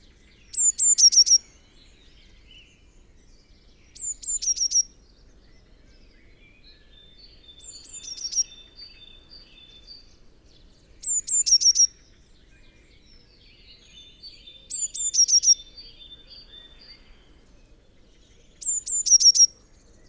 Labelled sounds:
Eurasian Blue Tit (Cyanistes caeruleus)
- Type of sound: song